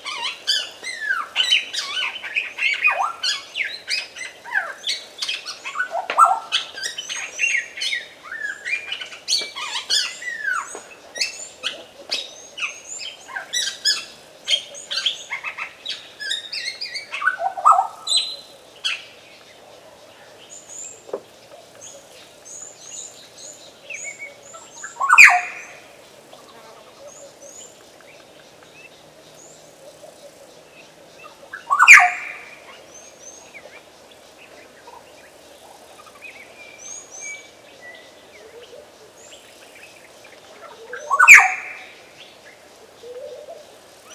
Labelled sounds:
Black-headed Oriole (Oriolus larvatus)
- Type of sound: song